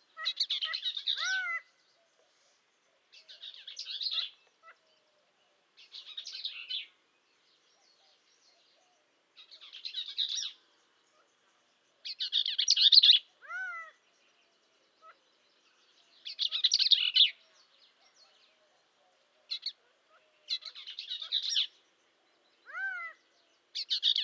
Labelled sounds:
Gambel's Quail (Callipepla gambelii)